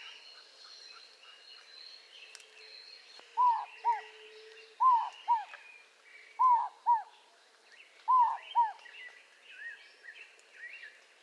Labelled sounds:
Inca Dove (Columbina inca)
- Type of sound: song